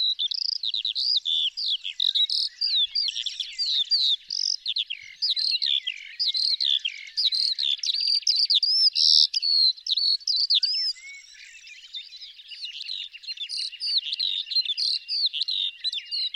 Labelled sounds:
Eurasian Skylark (Alauda arvensis)
- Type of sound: song